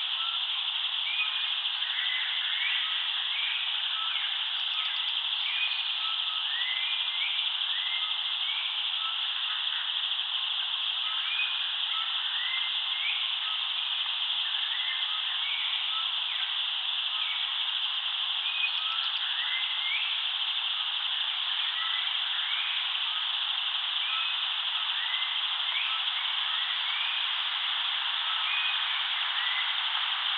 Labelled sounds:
Tanzanian Illadopsis (Illadopsis distans)